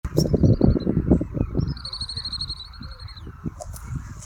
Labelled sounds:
Common Babbler (Argya caudata)
- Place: Surendranagar (near Vadla), Gujarat, India
- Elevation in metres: 10
- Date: 2023-01-08 15:30